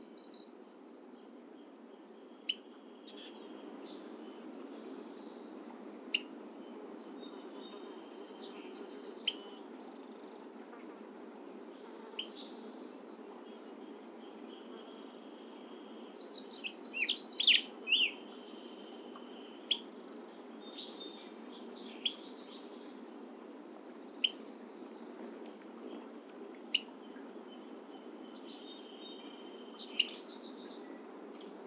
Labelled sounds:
Black-headed Grosbeak (Pheucticus melanocephalus)